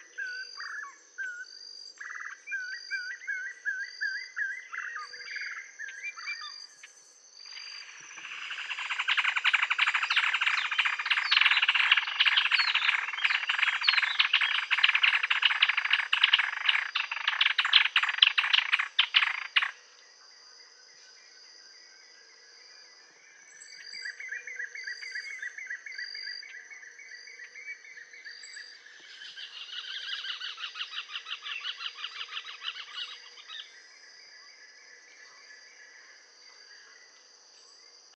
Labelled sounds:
Black-fronted Nunbird (Monasa nigrifrons)